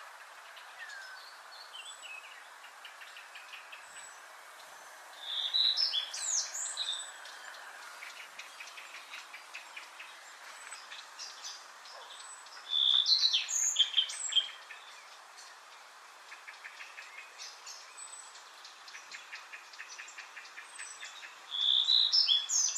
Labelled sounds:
Common Redstart (Phoenicurus phoenicurus)
- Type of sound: song